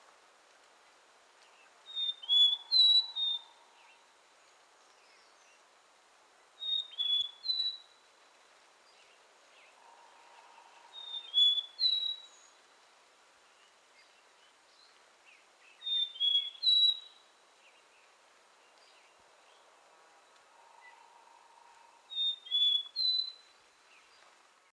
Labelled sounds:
Mountain Chickadee (Poecile gambeli)